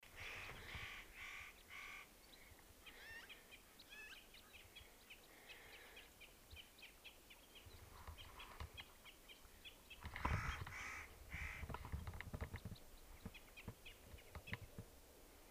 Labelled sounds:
Red Crossbill (Loxia curvirostra)
- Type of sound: call
- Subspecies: curvirostra
- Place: above Marlstein, Faltegartenköpfl, Stubaier Alpen, Tirol, Austria
- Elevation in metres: 1850
- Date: 2011-02-24 13:32
- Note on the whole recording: 'kep'-call adult at some distance